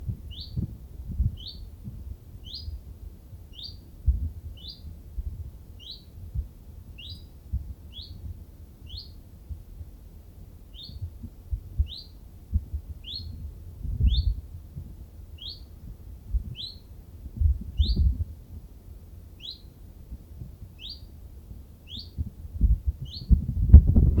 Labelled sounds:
Common Chiffchaff (Phylloscopus collybita)
- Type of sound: call
- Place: Bergen, Bergen, Vestland, Norway
- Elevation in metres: 10
- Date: 2021-08-28 09:00